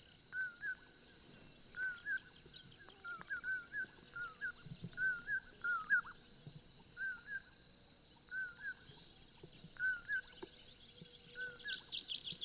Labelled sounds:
Common Poorwill (Phalaenoptilus nuttallii)